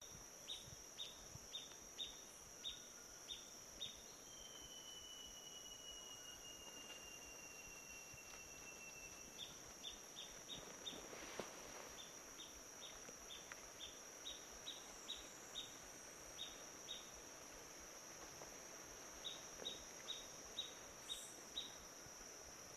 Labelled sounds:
Blackish Pewee (Contopus nigrescens)
- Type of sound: call
- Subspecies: nigrescens
- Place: Orellana, Ecuador
- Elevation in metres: 850
- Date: 2014-12-02 16:00